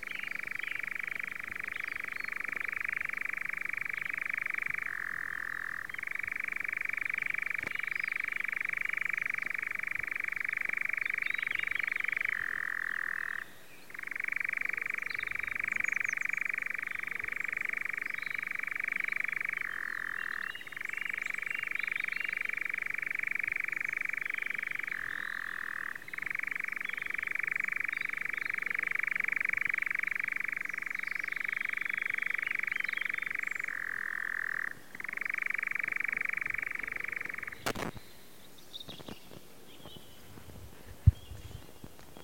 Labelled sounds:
European Nightjar (Caprimulgus europaeus)